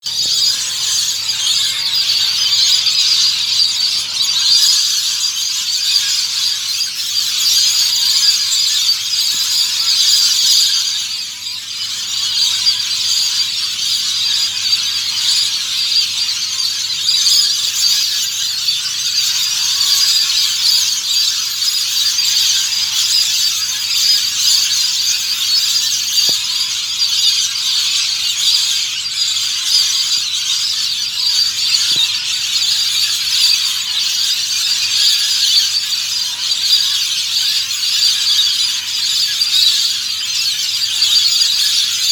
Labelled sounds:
Red-collared Lorikeet (Trichoglossus rubritorquis)
- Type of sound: call
- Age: adult
- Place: Katherine, Katherine Municipality, Northern Territory, Australia
- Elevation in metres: 110
- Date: 2022-09-11 06:01
- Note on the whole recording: pre-dawn calling made from members of large flock in roost tree and those leaving roost tree for the day's foraging